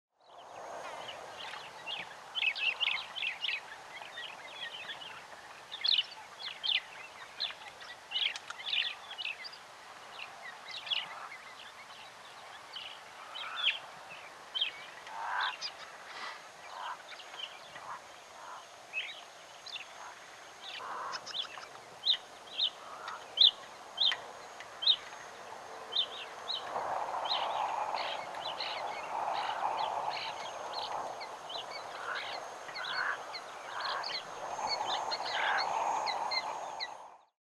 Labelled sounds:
Grey-backed Sparrow-Lark (Eremopterix verticalis)
- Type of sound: call
- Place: Etosha National Park, Namibia
- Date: 2016-11-14 10:00